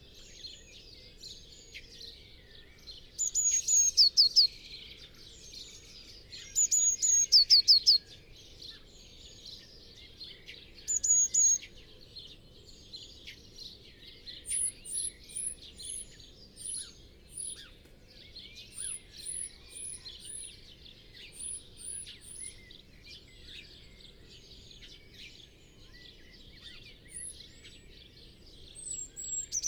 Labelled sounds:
Eurasian Blue Tit (Cyanistes caeruleus)
- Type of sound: call